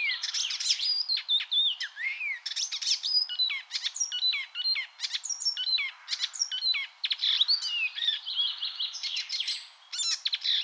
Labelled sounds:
Icterine Warbler (Hippolais icterina)
- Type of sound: song